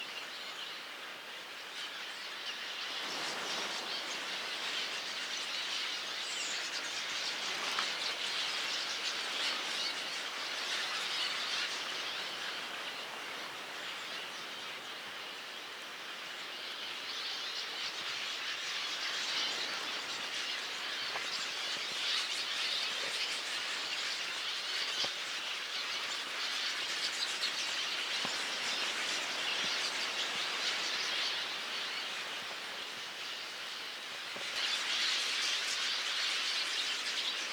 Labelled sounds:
Brambling (Fringilla montifringilla)
- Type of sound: call
- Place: Scaër, Finistere, Brittany, France
- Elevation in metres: 170
- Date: 2022-01-23 17:00
- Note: about 250 000 birds